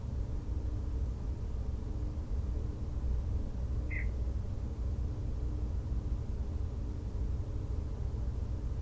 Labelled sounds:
Little Bittern (Ixobrychus minutus)
- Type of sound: nocturnal flight call
- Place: Yzeure, Allier, Auvergne-Rhône-Alpes, France
- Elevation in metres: 240
- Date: 2021-09-06 03:00